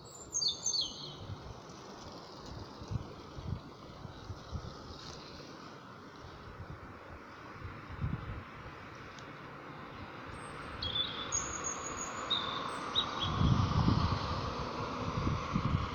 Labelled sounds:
European Robin (Erithacus rubecula)